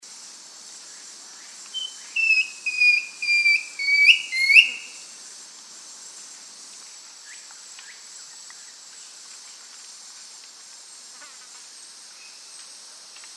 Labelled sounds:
Long-tailed Woodcreeper (Deconychura longicauda)
- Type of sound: song
- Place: Igarapé São José, Parque Nacional da Amazônia, Itaituba, Pará, Brazil
- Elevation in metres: 50
- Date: 2012-08-02 18:10
- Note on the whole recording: DCB 659-4